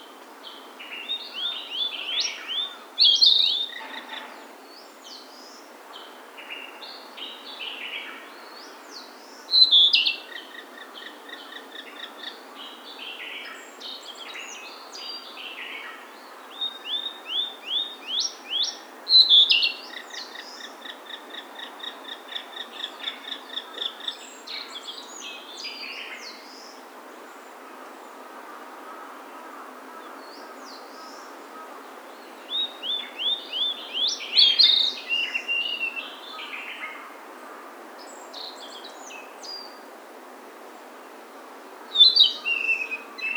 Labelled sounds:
Narcissus Flycatcher (Ficedula narcissina)
- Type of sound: song